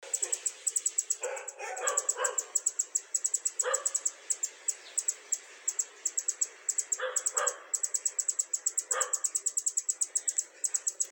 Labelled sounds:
Short-tailed Woodstar (Myrmia micrura)
- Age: adult
- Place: Los Esteros (near Manta), Manta, Manabí, Ecuador
- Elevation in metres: 20
- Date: 2021-09-07 14:38